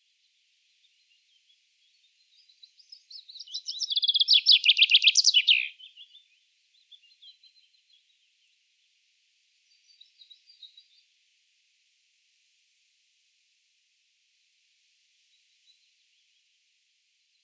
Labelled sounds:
Common Chaffinch (Fringilla coelebs)
- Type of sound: song